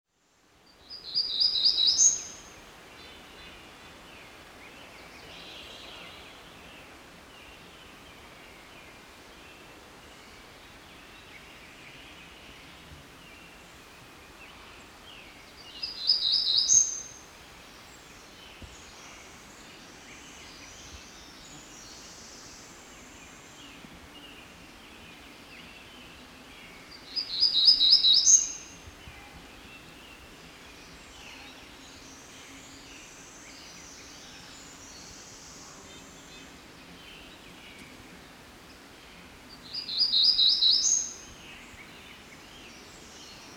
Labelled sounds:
Black-throated Grey Warbler (Setophaga nigrescens)
- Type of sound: song
- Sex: male
- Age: adult
- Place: Quarry Road, Port Coquitlam, British Columbia, Canada
- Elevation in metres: 20
- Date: 1992-06-21 08:30
- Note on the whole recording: Stereo two Sennheiser mics. Analog cassette tape